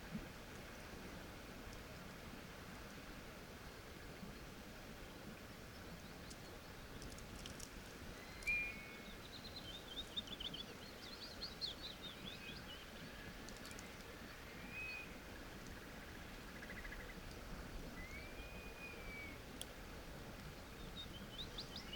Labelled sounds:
Eurasian Whimbrel (Numenius phaeopus)
- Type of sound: song